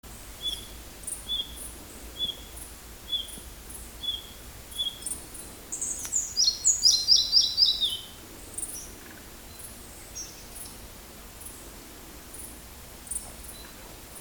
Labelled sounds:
Red-breasted Flycatcher (Ficedula parva)
- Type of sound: song
- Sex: male
- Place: Abchasia, Pizunda, Georgia
- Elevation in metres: 80
- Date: 2014-08-21 07:30